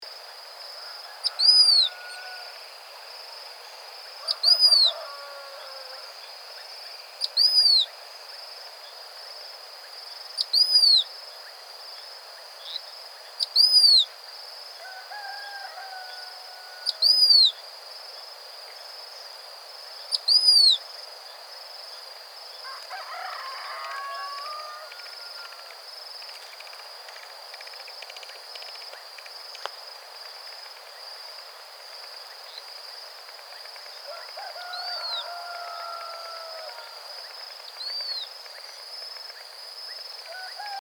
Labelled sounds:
White-tailed Nightjar (Hydropsalis cayennensis)
- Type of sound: song
- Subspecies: cayennensis
- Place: Paraitepui, Bolivar, Venezuela
- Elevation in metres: 1300
- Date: 2008-07-01 04:50